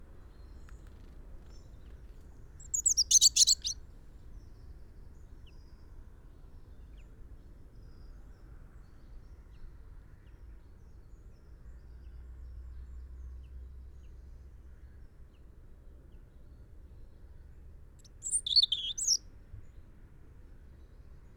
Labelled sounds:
European Robin (Erithacus rubecula)
- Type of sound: call, song
- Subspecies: melophilus
- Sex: male
- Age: adult
- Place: Ryedale District (near Helperthorpe), North Yorkshire, England, United Kingdom
- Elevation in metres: 80
- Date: 2020-01-15 08:22
- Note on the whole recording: Robin song ... parabolic ... not filtered ... background noise ... bird often broke of singing to forage on ground